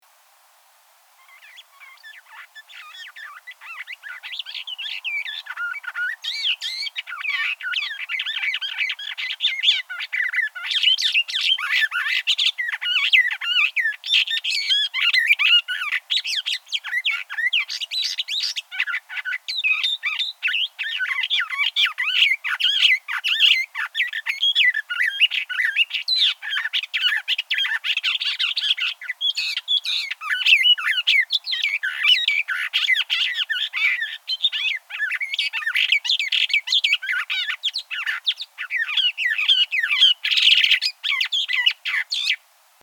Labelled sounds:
Bendire's Thrasher (Toxostoma bendirei)
- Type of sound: song
- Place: near Arizona City, Pinal Co., Arizona, United States
- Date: 2008-02-22 07:10
- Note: same bird as XC 17905 and 18037; this is the longest song strophe I recorded from this bird (41s)